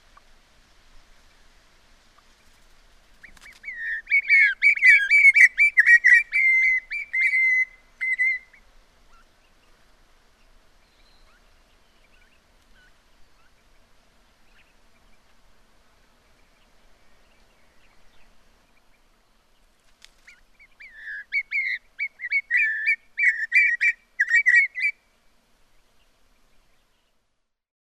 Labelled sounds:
Spiny-cheeked Honeyeater (Acanthagenys rufogularis)
- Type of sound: song and call